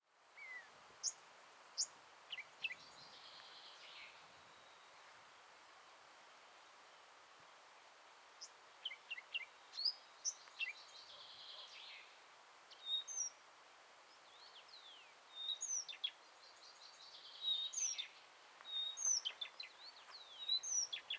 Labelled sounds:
Blyth's Reed Warbler (Acrocephalus dumetorum)
- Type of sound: song
- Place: Jastarnia, Powiat pucki, Pomorskie, Poland
- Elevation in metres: 0
- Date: 2021-05-22 12:17